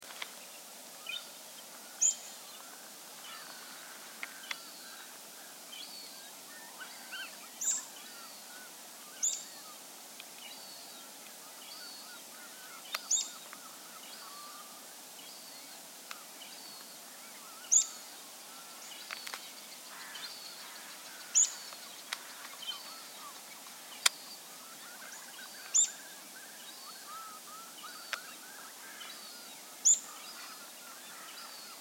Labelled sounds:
European Rock Pipit (Anthus petrosus)
- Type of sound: call
- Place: Schiermonnikoog, Schiermonnikoog, Friesland, Netherlands
- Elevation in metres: 0
- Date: 2012-10-26 16:00